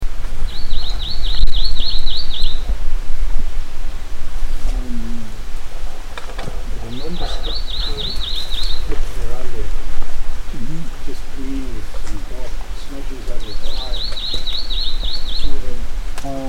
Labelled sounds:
Rufous-crowned Greenlet (Hylophilus poicilotis)
- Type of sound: song
- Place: Sao Bernardo, lower Pico da Caledônia, Nova Friburgo, RJ, Brazil
- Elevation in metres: 1500
- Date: 2014-08-21 12:04
- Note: Natural song from bird in open mid-stature forest near main road